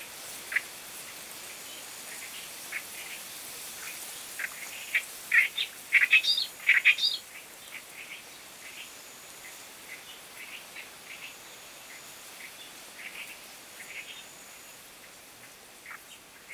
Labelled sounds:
Clamorous Reed Warbler (Acrocephalus stentoreus)
- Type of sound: song